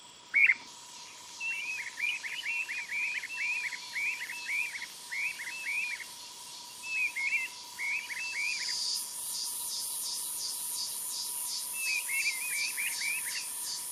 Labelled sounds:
Streamer-tailed Tyrant (Gubernetes yetapa)
- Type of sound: duet, song
- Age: adult
- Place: Fazenda São Miguel, Itajá, Goiás, Brazil
- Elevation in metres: 550
- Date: 2023-10-21 18:41
- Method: in the hand